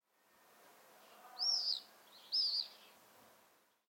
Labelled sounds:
Pallid Swift (Apus pallidus)
- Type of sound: call, flight call
- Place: Ribeira de Pena e Santo Aleixo de Além-Tâmega (near Mesão Frio), Ribeira de Pena, Vila Real, Portugal
- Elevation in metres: 460
- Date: 2021-04-06 19:00